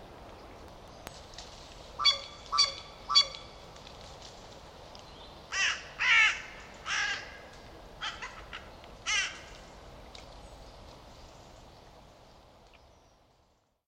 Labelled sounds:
Carrion Crow (Corvus corone)
- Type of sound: call